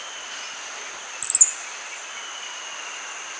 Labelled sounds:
Pale-billed Flowerpecker (Dicaeum erythrorhynchos)
- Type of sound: song
- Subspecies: ceylonense
- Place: Kalawana (near Weddagala), Ratnapura, Sabaragamuwa Province, Sri Lanka
- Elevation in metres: 280
- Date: 2007-03-05 09:30
- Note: One in small trees at Blue Magpie Lodge